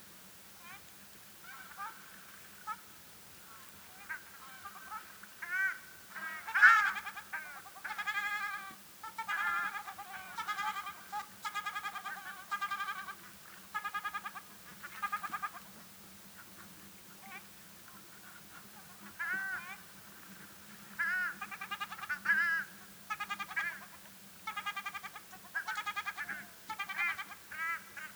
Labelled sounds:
Ruddy Shelduck (Tadorna ferruginea)
- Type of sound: call